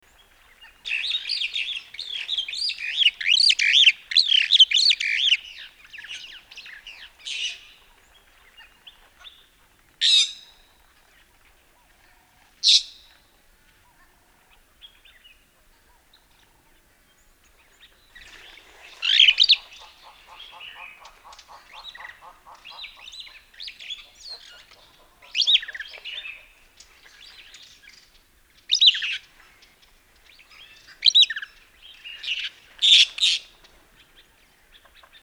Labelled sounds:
Superb Starling (Lamprotornis superbus)
- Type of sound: call, song
- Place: Afar Plains, Ethiopia
- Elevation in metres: 950
- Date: 2015-01-04 08:15
- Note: natural vocalizations; song and some calls from a trio of birds perched near the top of a tall tree along a dry streambed lined with tall gallery forest, surrounded by more open thornscrub and plains